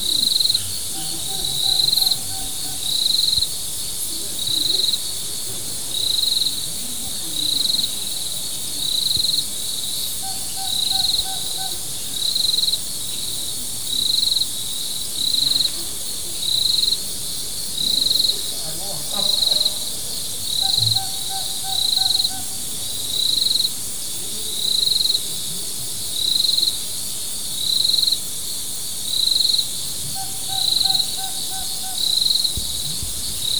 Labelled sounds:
Rainforest Scops Owl (Otus rutilus)
- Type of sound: song
- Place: Andasibe, Perinet, Toamasina, Madagascar
- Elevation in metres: 950
- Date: 2010-12-29 21:30
- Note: sing relatively far in the forest